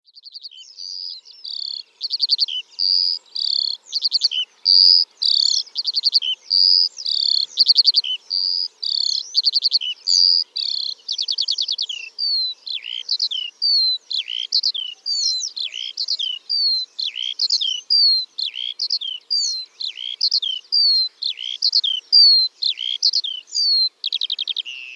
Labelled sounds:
Eurasian Skylark (Alauda arvensis)
- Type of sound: song
- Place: Embalse da Fervenza, Brandomil, Zas, Galicia, Spain
- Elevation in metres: 280
- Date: 2023-06-04 11:30